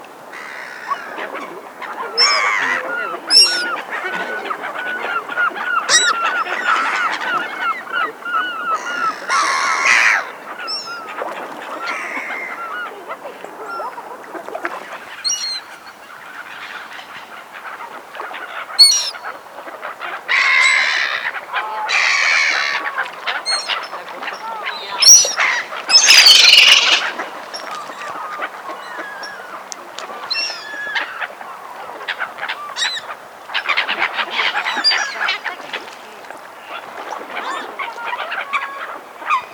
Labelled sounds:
Ring-billed Gull (Larus delawarensis)
- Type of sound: alarm call, call, flight call
- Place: Aytré, Charente-Maritime, Nouvelle-Aquitaine, France
- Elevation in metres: 0
- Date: 2017-12-16 17:00